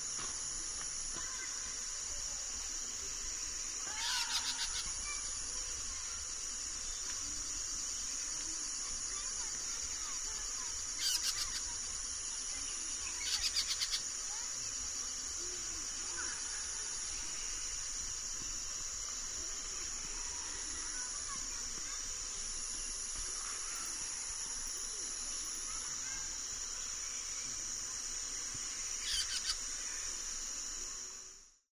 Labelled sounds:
Mackinnon's Shrike (Lanius mackinnoni)
- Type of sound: call